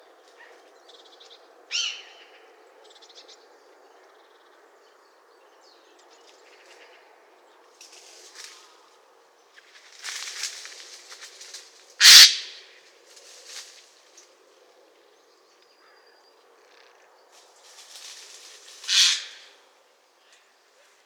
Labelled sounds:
Eurasian Jay (Garrulus glandarius)
- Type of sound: call, mimicry
- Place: Dampierre-en-Yvelines, Yvelines, Île-de-France, France
- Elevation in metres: 100
- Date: 2020-01-25 09:00